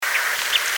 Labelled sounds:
Parrot Crossbill (Loxia pytyopsittacus)
- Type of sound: call, flight call
- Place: Flineberget, Sweden
- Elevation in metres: 200
- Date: 2020-02-02 07:59
- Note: First excitement call, then flight call